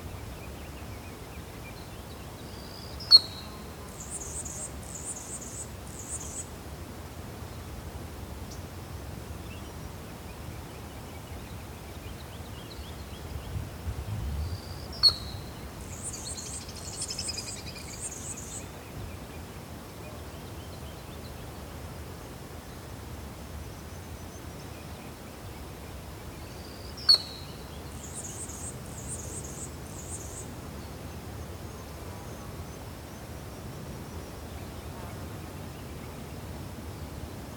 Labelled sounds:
Anna's Hummingbird (Calypte anna)